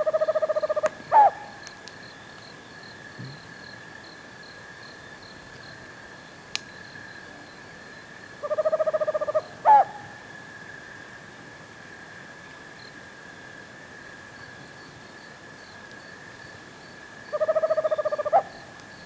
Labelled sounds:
Tropical Screech Owl (Megascops choliba)